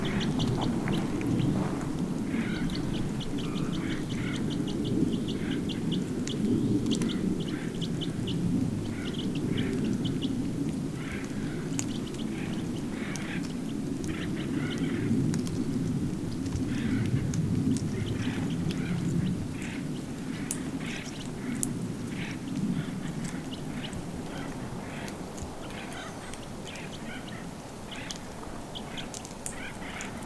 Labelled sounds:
Red Crossbill (Loxia curvirostra)
- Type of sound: flight call
- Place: Cypress Picnic Area, Mount Lemmon, Pima County, Arizona, United States
- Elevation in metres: 1800
- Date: 2018-02-14 08:29
- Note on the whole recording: Type 6 red crossbill flight calls made by a flock of about 20 crossbills as they were feeding on Chihuahua pines. Acorn woodpeckers, white-breasted nuthatch, and soft calls from another species (possibly a spotted towhee) are also audible. Equipment: Sony PCM-M10 recorder and a Sennheiser ME67 microphone. Edits to the file: trimmed and normalized to -3 dB